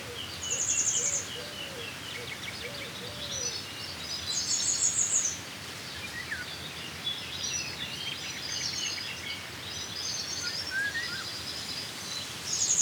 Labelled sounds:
Grey Wagtail (Motacilla cinerea)
- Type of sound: song